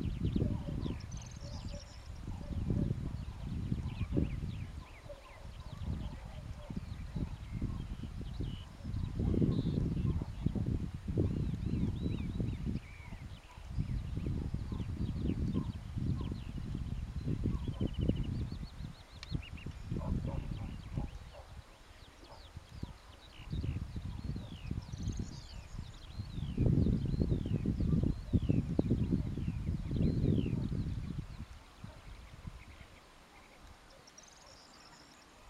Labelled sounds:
Corn Bunting (Emberiza calandra)
- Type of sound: song